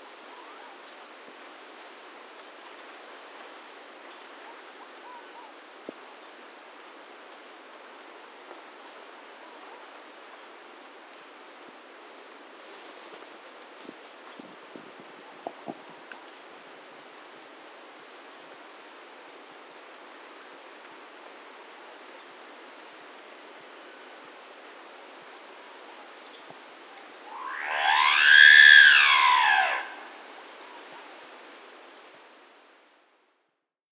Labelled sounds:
Wattled Guan (Aburria aburri)
- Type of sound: song